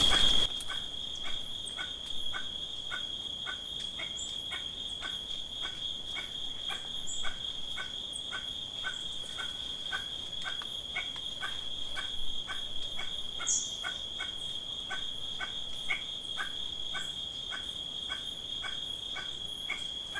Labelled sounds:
Emerald Toucanet (Aulacorhynchus prasinus)
- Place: Finca la Ermita, estribación del cerro Espejuelo, en la vereda Naranjal, Coromoro, Santander, Colombia
- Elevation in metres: 2200
- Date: 2021-05-24 07:00